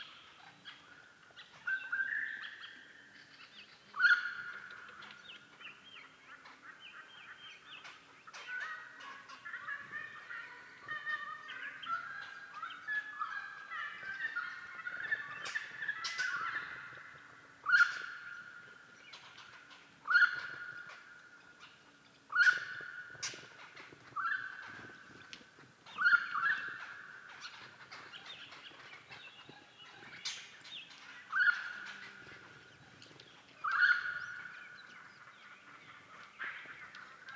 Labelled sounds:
Noisy Friarbird (Philemon corniculatus)